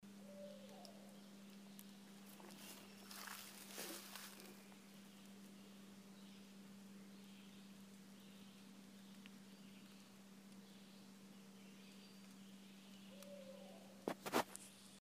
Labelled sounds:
Barred Owl (Strix varia)
- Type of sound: call
- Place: Scott County, Tennessee, United States
- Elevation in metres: 440
- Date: 2015-06-01
- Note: I dont have the exact place but it was somewhere on the sheltowee Trace trail in Tennessee. Editing: High-pass filter, cutoff frequency 1kHz, some amplification. Equipment: iPhone4